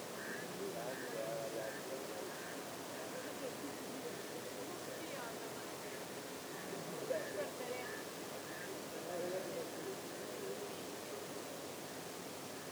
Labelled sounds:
Mallard (Anas platyrhynchos)
- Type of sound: nocturnal flight call